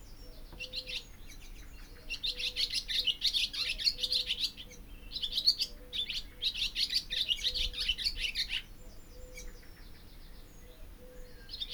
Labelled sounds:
Barn Swallow (Hirundo rustica)
- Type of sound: song